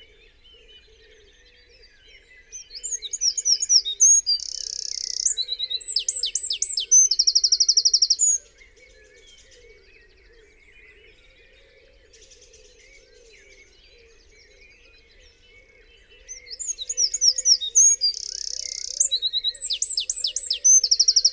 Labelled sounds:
Eurasian Wren (Troglodytes troglodytes)
- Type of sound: song